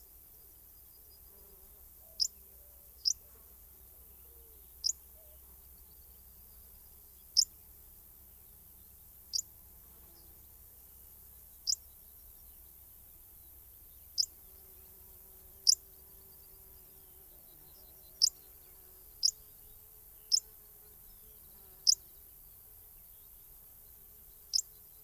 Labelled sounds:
Corn Bunting (Emberiza calandra)